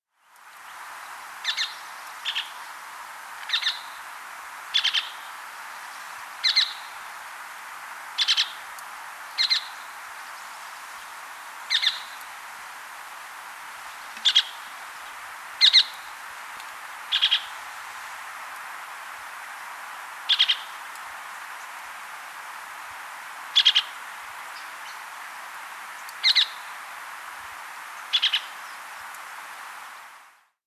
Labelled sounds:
Andean Parakeet (Bolborhynchus orbygnesius)